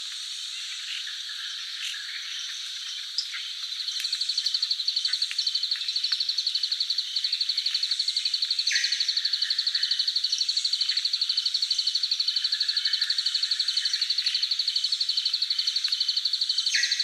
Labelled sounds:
Tanzanian Illadopsis (Illadopsis distans)